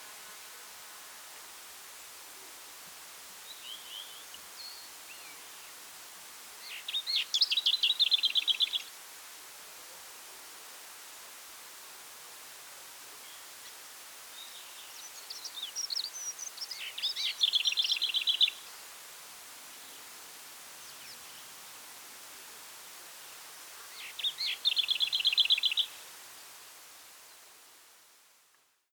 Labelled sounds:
Lesser Whitethroat (Curruca curruca)
- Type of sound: song